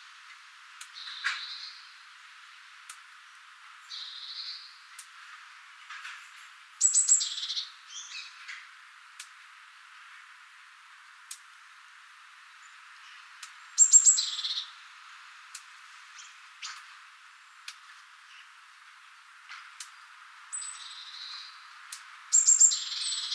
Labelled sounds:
Eurasian Blue Tit (Cyanistes caeruleus)
- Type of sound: 'alarm angry'